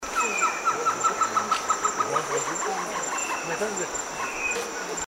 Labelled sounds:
Baird's Trogon (Trogon bairdii)
- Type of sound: song
- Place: Bosque del Rio Tigre Lodge, Osa Peninsula, Costa Rica
- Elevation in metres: 100
- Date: 2012-07-05